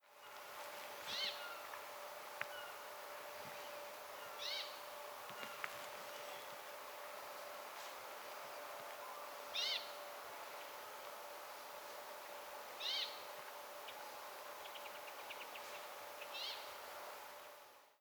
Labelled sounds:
Brambling (Fringilla montifringilla)
- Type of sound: call
- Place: Hel, Powiat pucki, Pomorskie, Poland
- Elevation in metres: 10
- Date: 2021-10-18 18:01